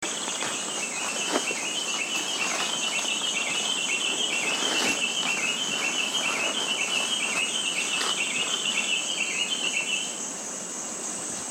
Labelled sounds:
Grey Longbill (Macrosphenus concolor)
- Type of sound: song
- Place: Ankasa Game Reserve, Ghana
- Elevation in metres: 80
- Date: 2013-02-27